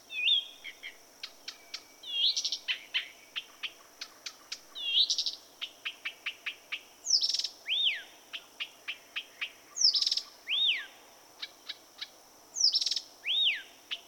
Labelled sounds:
Blyth's Reed Warbler (Acrocephalus dumetorum)